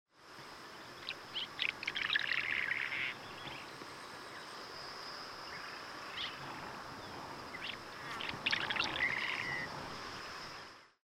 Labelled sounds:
Greater Striped Swallow (Cecropis cucullata)